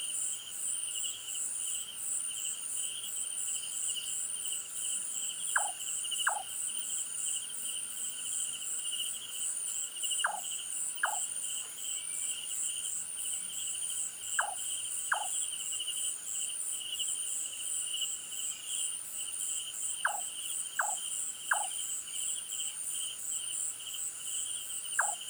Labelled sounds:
Large-tailed Nightjar (Caprimulgus macrurus)
- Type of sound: song